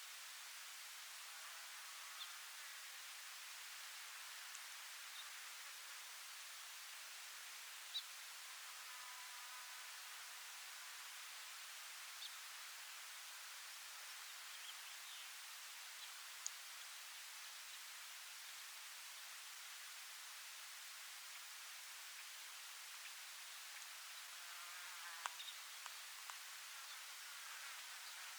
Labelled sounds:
Grey Thrasher (Toxostoma cinereum)
- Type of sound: song